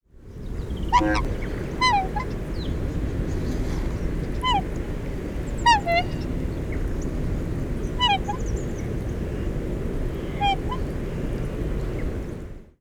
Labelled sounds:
Black Swan (Cygnus atratus)
- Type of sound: call
- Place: Ansons Bay, Break O'Day Council, Tasmania, Australia
- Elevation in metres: 10
- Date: 2020-11-21 10:00